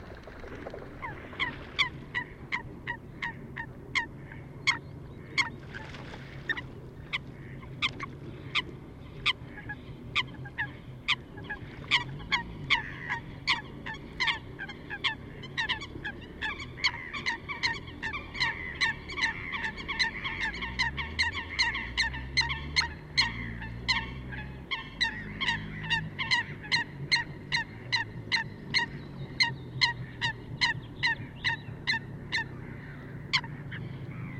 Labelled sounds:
Eurasian Coot (Fulica atra)
- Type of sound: call
- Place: Nova Ves, Eastern Bohemia, Czech Republic
- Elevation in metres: 300
- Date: 2010-04-20 18:05
- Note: agonistic behavior of two birds (males?)